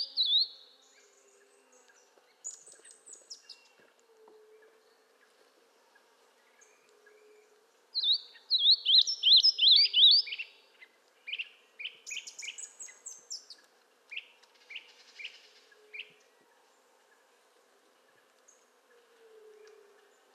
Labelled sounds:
Red-breasted Chat (Granatellus venustus)